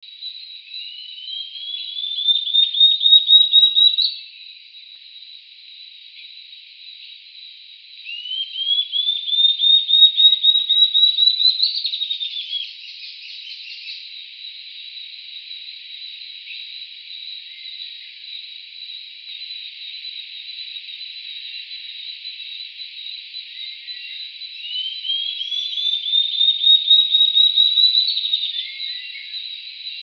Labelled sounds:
Ocellated Antbird (Phaenostictus mcleannani)
- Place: Pitilla Biological Station, Guancaste Conservation Area, Guanacaste ~700, Costa Rica
- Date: 2006-04-02